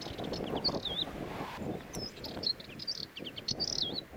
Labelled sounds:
Spectacled Warbler (Curruca conspicillata)
- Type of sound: song
- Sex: male
- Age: adult
- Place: Arrondissement d'Arles (near Saintes-Maries-de-la-Mer), Bouches-du-Rhone, Provence-Alpes-Côte d'Azur, France
- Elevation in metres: 0
- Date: 2022-05-26 09:30